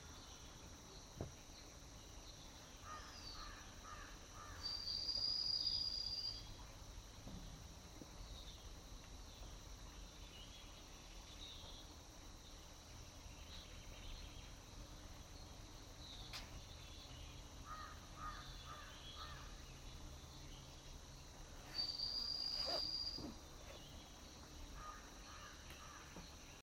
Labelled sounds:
Grey-throated Babbler (Stachyris nigriceps)